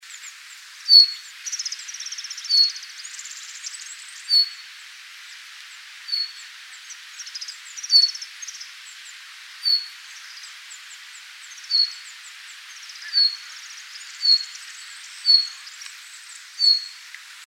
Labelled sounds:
Common Chaffinch (Fringilla coelebs)
- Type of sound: alarm call, call
- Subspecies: syriaca
- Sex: male
- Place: Troodos_Bolanical Garden, Cyprus
- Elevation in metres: 1300
- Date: 2022-04-23 14:30